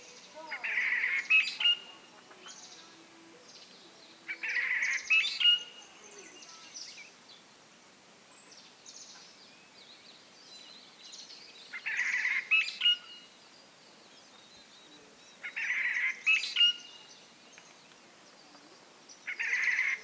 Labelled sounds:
Reunion Bulbul (Hypsipetes borbonicus)
- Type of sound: song